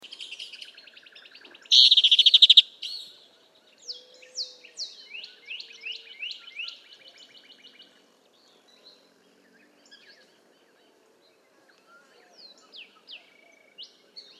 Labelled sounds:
Thick-billed Kingbird (Tyrannus crassirostris)
- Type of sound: call
- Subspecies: pompalis
- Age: adult
- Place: Arroyo Uvalama, Álamos, Sonora, Mexico
- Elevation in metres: 400
- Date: 2019-07-27 06:39
- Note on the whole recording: several types of calls, including strong interactions, e.g., after 2:05, some widely spaced; after 4:06, a soft type of interaction call; interval altered at 6:09